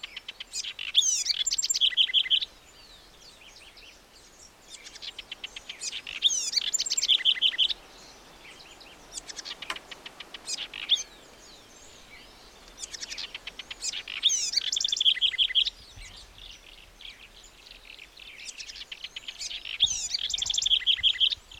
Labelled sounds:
House Wren (Troglodytes aedon)
- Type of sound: song